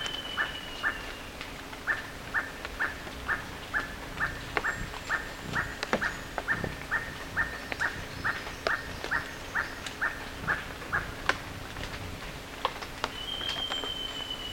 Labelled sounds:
White-throated Toucanet (Aulacorhynchus albivitta)
- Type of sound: song